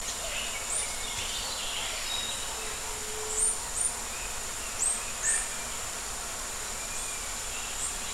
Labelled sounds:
White-throated Thrush (Turdus assimilis)
- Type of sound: call
- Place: Cerro de San Juan, Nayarit, Mexico
- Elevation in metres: 1000
- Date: 2002-03-30 09:30
- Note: ID certainty 100%. (Archiv. tape 144 side A track 31 seq. A)